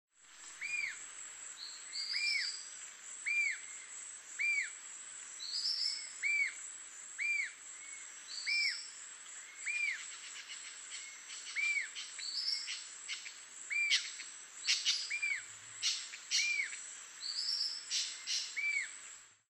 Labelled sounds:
Bronzy Jacamar (Galbula leucogastra)
- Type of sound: call
- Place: Flor de Inirida, Guainía, Colombia
- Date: 2021-11-19 16:30